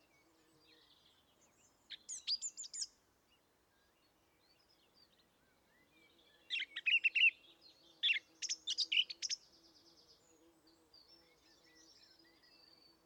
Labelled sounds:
Song Thrush (Turdus philomelos)
- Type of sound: song